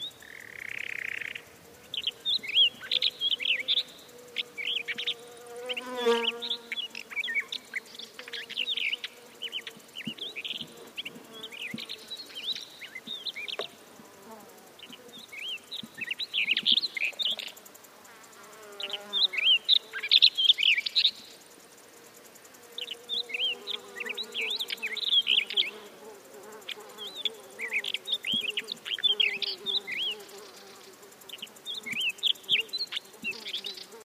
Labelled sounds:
Black Wheatear (Oenanthe leucura)
- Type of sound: song